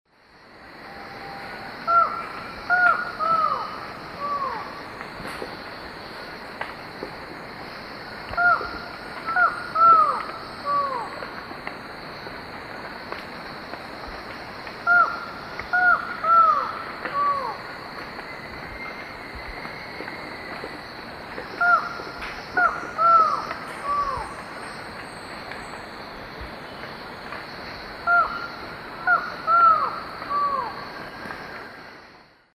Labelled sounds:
Buckley's Forest Falcon (Micrastur buckleyi)
- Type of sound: call, calls
- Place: Sucumbíos: 'La Selva Jungle Lodge', n bank Río Napo, Ecuador
- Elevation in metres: 220
- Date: 1998-07-13